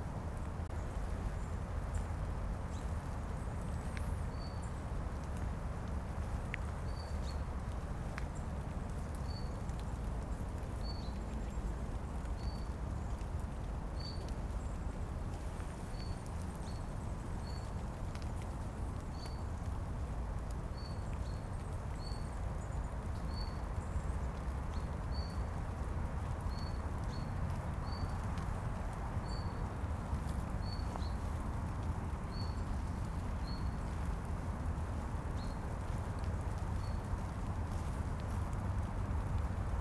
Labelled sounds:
Thrush Nightingale (Luscinia luscinia)
- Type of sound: alarm call